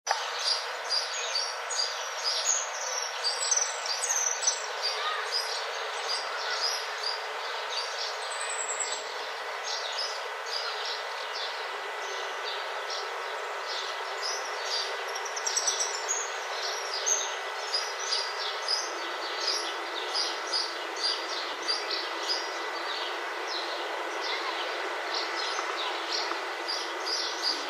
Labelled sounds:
Little Swift (Apus affinis)
- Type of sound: flight call
- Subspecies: galilejensis
- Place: Chipiona, Cádiz, Andalucía, Spain
- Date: 2015-06-20
- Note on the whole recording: La grabación ha sido tomada al atardecer en una colonia de la especie ubicada bajo el voladizo de metal de un edificio, sustrato compartido con otras varias especies. Éste es uno de los pocos grupos de cría de la especie en nuestro país y tal vez el único ubicado en un lugar tan accesible. Se observaron hasta 30 ejemplares a la vez. Grabado por mí y filtrado y recopilado por mi amigo Jesús López. Este audio se lo dedico a los varios amigos que hicieron posible este pequeño viaje y a una amiga muy especial que ese mismo fin de semana sufrió un duro golpe y con la que pronto espero visitar el lugar